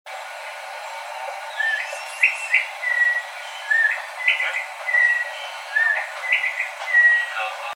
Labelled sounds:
Yellow-backed Oriole (Icterus chrysater)
- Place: Soata (Reserva de Aves para Amazilia castaneiventris y Macroagelaius), Colombia
- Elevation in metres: 2000
- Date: 2011-03-13 08:00